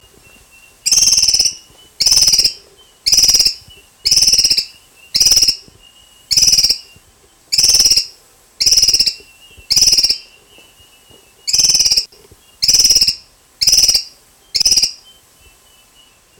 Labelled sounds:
Brown-rumped Tapaculo (Scytalopus latebricola)
- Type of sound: call
- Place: Santa Marta Lorenzo road, Magdalena, Colombia
- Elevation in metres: 500
- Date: 1994-01-03 06:30
- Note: ID certainty 100%. (Archiv. tape 24 side A track 57 seq. A)